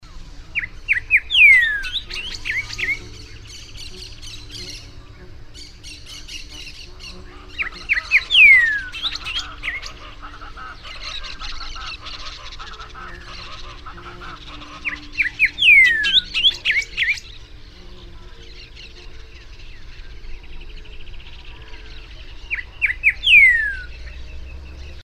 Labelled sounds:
Blue-grey Saltator (Saltator coerulescens)
- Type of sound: song
- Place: Miranda, MS. Refúgio da Ilha, Brazil
- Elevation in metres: 110
- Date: 2013-10-09 05:40
- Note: on tree in open farmland - different individual from that recorded in XC214240